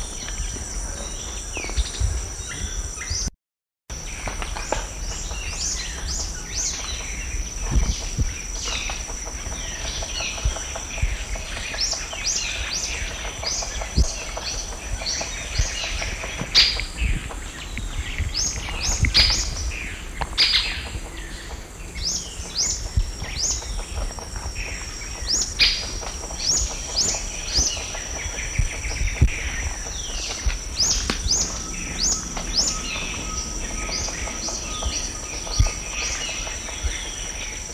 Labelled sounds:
Rufous-tailed Stipplethroat (Epinecrophylla erythrura)
- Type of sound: song